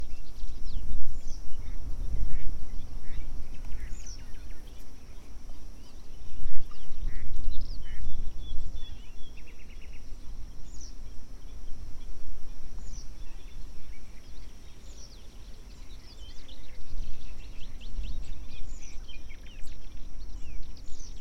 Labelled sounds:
Western Yellow Wagtail (Motacilla flava)
- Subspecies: iberiae
- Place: Pla de Mallorca (near Can Picafort), Illes Balears, Illes Balears, Spain
- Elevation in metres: 0
- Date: 2022-06-06 08:30